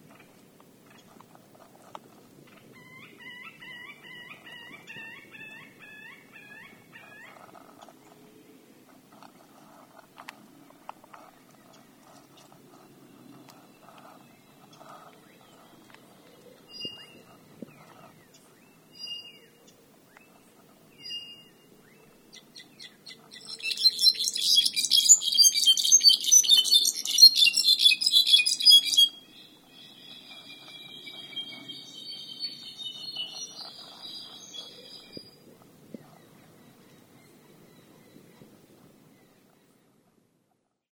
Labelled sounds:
Brown-backed Solitaire (Myadestes occidentalis)
- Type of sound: song